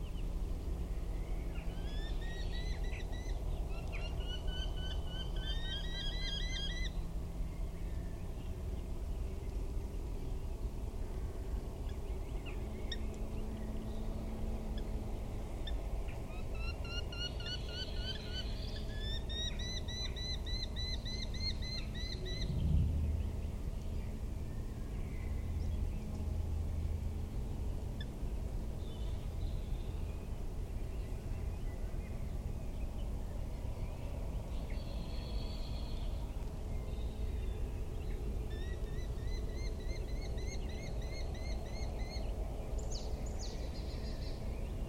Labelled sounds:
Eurasian Hobby (Falco subbuteo)
- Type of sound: song